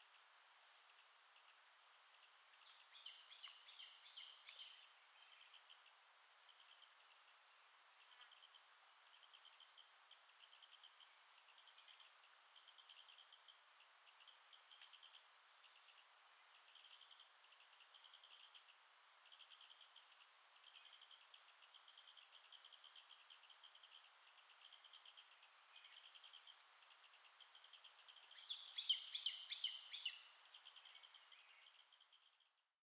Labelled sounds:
Andaman Serpent Eagle (Spilornis elgini)
- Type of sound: flight call